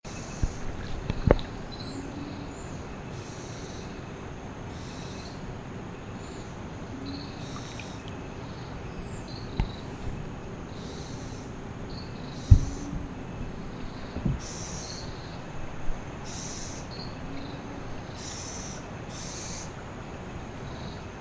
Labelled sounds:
Rufous Fishing Owl (Scotopelia ussheri)
- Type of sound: song
- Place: Moa River Tiwai Island Wildlife Sanctuary, Sierra Leone
- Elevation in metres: 130
- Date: 2022-12-05 18:00